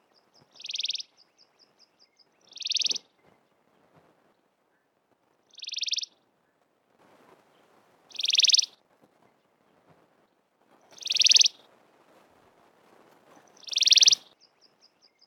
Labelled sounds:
Grey-backed Cisticola (Cisticola subruficapilla)
- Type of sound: call
- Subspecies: subruficapilla
- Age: adult
- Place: Aberdeen Plain (near Noagashoogte), Western District, Eastern Cape, South Africa
- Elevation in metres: 480
- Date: 2022-08-10 07:00
- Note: Bird heard calling from a low bush at dawn before sunrise on a calm winter's morning